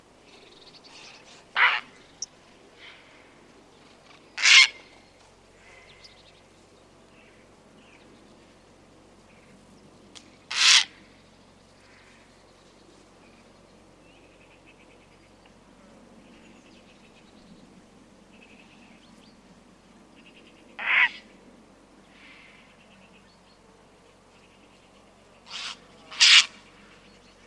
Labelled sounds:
Grey Heron (Ardea cinerea)
- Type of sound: call
- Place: Mörkö, Södermanland, Sweden
- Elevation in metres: 0
- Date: 2016-08-24 11:06
- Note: SNR 52dB(ISO/ITU)